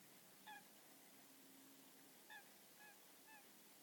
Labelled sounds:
Eurasian Coot (Fulica atra)
- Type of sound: nocturnal flight call
- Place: North Leigh, Oxfordshire., United Kingdom
- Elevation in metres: 140
- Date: 2020-05-15 00:30